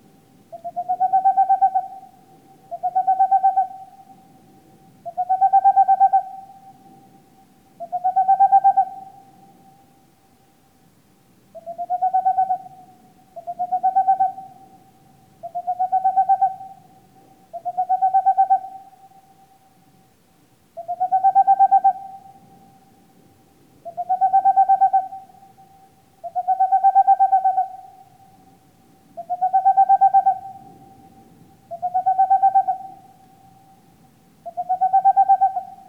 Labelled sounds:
Boreal Owl (Aegolius funereus)
- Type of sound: song